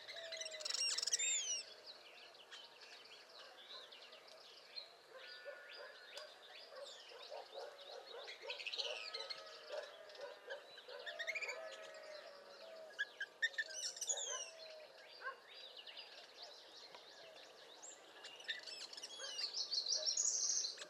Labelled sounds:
Rose-throated Becard (Pachyramphus aglaiae)
- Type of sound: call